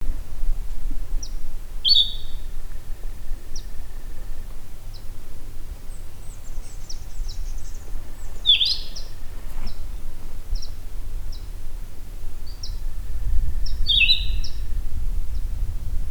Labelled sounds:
Andean Solitaire (Myadestes ralloides)
- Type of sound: song
- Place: Serranía de Sucuncuca, Miraflores, Boyacá, Colombia
- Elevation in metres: 2400
- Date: 2019-05-04 09:39